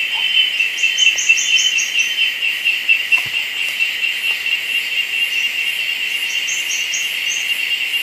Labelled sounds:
Streaked Xenops (Xenops rutilans)
- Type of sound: song
- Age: adult
- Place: Taquaral de Goiás, Taquaral de Goiás, Goiás, Brazil
- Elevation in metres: 750
- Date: 2021-10-21 9:59